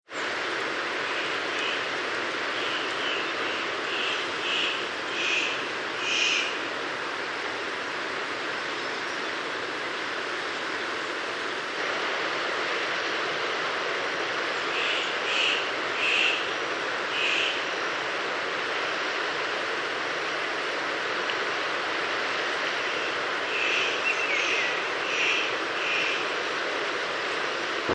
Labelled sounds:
Greater Lophorina (Lophorina superba)
- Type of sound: call
- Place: Baliem Valley, Snow Mountains, Papua, Indonesia
- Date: 2009-07-21
- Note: Calls from other side of a streem river